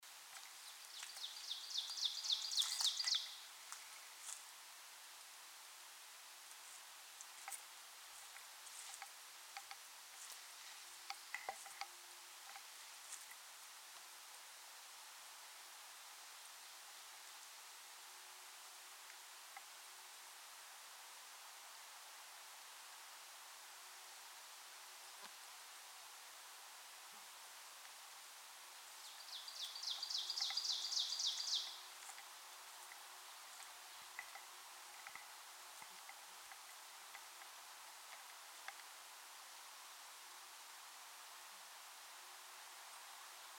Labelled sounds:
Ovenbird (Seiurus aurocapilla)
- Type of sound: song
- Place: Wilber Township (near Oscoda Township), Iosco County, Michigan, United States
- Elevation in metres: 240
- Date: 2016-05-22 10:30
- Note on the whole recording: Editing: High-pass filter, cutoff frequency 1kHz, some amplification Equipment: Olympus WS-822 digital recorder with Audio-technica ATR 6550 shotgun